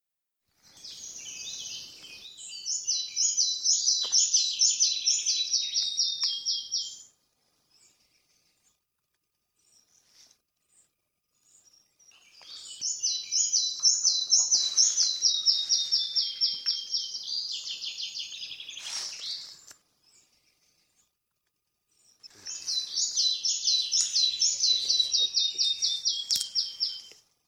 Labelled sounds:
Red-breasted Flycatcher (Ficedula parva)
- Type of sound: song
- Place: Lies, Terschelling, Friesland, Netherlands
- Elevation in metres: 10
- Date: 2014-05-17 08:58
- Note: first summer male.. without the red-breast